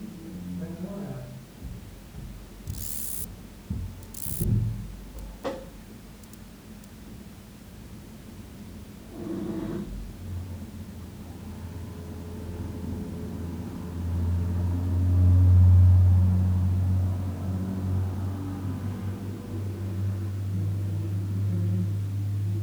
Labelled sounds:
Ctenodecticus ramburi
- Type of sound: calling song
- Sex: male
- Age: adult
- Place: Andalusia, Laguna de Canada de la Cruz, PN de Sierras de Cazorla Segura y las Villas, 5VII17 loc1, Spain
- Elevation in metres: 1593
- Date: 2017-07-06 10:35
- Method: studio recording